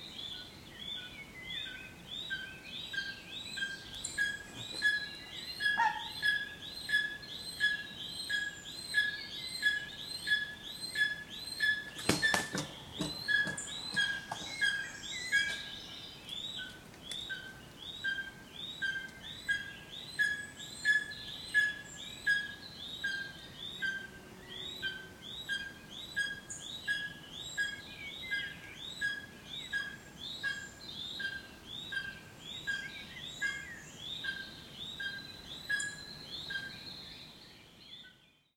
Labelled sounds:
Golden Eagle (Aquila chrysaetos)
- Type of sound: begging call, call
- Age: adult, juvenile
- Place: Vindeln, Vindeln Municipality, Västerbottens län, Sweden
- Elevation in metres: 170
- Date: 2020-06-30 22:30
- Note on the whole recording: Adult flying in with prey, leaving nest after 42 s. Recorded during passive bioaucustic monitoring of breeding pair